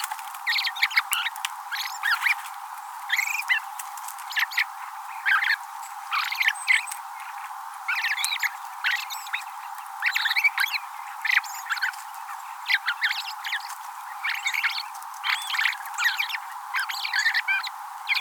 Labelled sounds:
Fieldfare (Turdus pilaris)